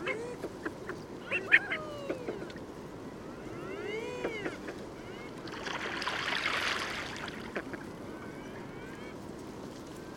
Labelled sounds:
Common Pochard (Aythya ferina)